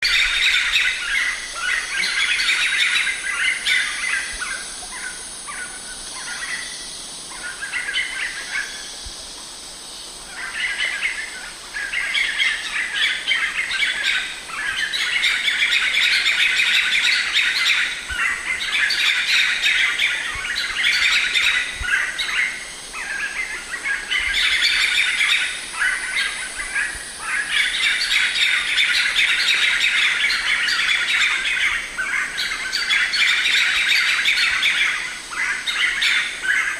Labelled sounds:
White-fronted Nunbird (Monasa morphoeus)
- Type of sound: song
- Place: El Valle-Utría National Park Trail, Colombia
- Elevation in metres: 30
- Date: 2014-01-26 15:00
- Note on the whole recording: Song from four birds in the subcanopy at the entrance to Utria NP